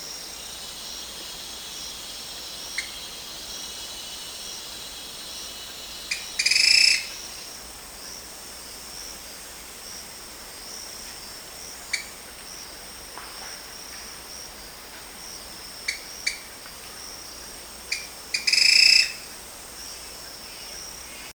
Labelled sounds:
Helmeted Pygmy Tyrant (Lophotriccus galeatus)